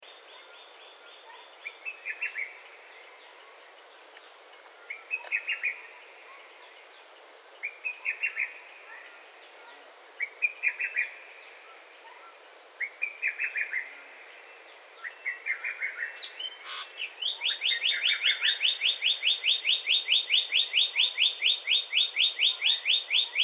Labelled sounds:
Lesser Cuckoo (Cuculus poliocephalus)
- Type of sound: song
- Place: Eaglenest Wildlife Sanctuary, Arunachal Pradesh, India
- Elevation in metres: 2700
- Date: 2013-04-29 02:30
- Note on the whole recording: Singing in the night, near Sessi camp. Probably in flight